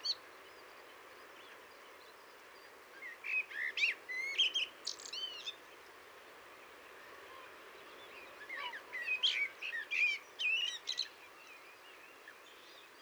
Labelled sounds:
Common Blackbird (Turdus merula)